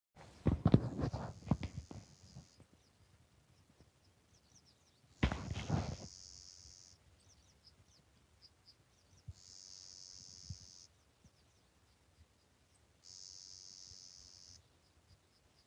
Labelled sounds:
Chinese Bush Warbler (Locustella tacsanowskia)
- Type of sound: call
- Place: Gorkhi-Terelj National Park, Mongolia
- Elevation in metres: 1600
- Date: 2019-06-13 07:48